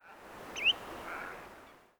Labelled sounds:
Spotted Redshank (Tringa erythropus)
- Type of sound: alarm call
- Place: Tinja, Gouvernorat de Bizerte, Tunisia
- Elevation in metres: 50
- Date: 2016-02-03 14:40